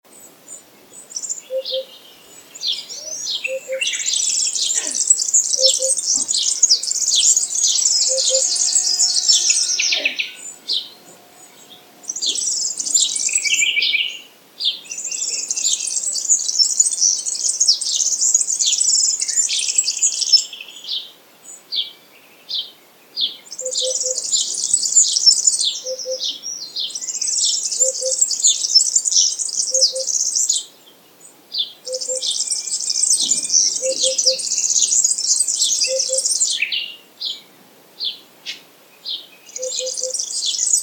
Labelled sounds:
European Serin (Serinus serinus)
- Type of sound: song
- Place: Tierra de Trujillo (near Madroñera), Cáceres, Extremadura, Spain
- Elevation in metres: 700
- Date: 2017-05-23 14:00